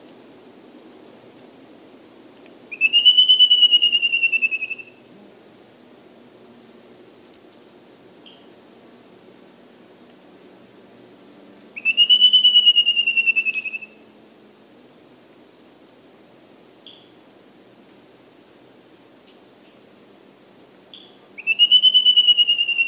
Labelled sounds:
Slaty-crowned Antpitta (Grallaricula nana)